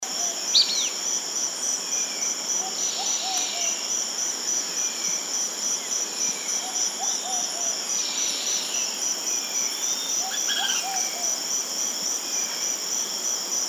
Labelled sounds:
Blackish Pewee (Contopus nigrescens)
- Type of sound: song
- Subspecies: nigrescens
- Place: Shaime, Zamora-Chinchipe, Ecuador
- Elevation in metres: 960
- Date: 2009-02-21 10:02